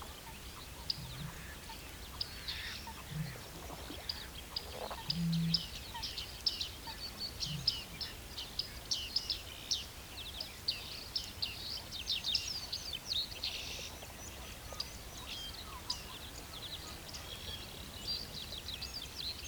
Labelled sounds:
Bearded Reedling (Panurus biarmicus)